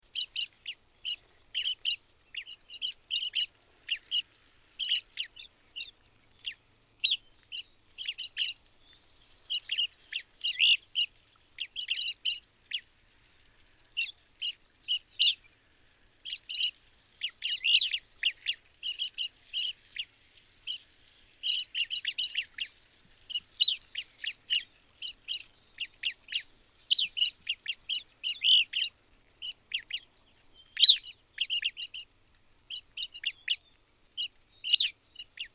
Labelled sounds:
Evening Grosbeak (Hesperiphona vespertina)
- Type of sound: call
- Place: CR 80 near Hayden, Routt Co., Colorado, United States
- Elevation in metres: 80
- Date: 2011-05-03 10:50
- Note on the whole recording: natural vocalization; various calls from a small flock of birds. These are the type 4 referred to in Sewall et al (2004)